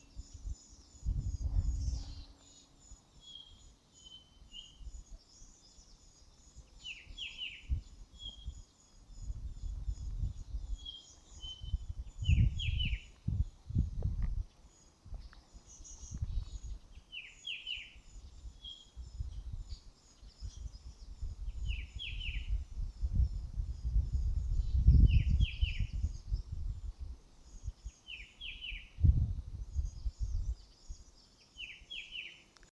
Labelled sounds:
Blyth's Shrike-babbler (Pteruthius aeralatus)